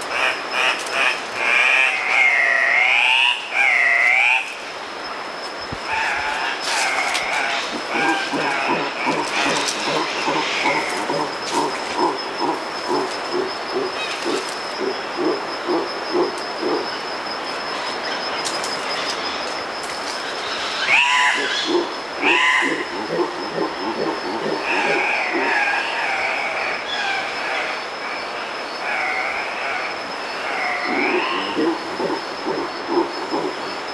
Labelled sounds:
Andean Cock-of-the-rock (Rupicola peruvianus)